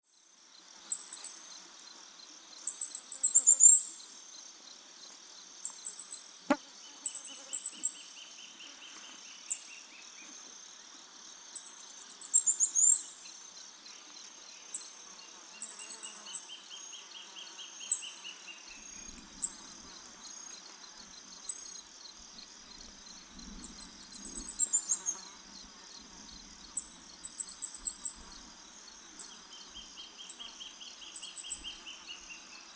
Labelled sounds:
Brown Tanager (Orchesticus abeillei)
- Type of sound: canto
- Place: Hotel Monte Verde, Brazil
- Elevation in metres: 1250
- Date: 2019-10-31 16:55